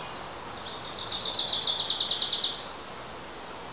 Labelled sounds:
Grace's Warbler (Setophaga graciae)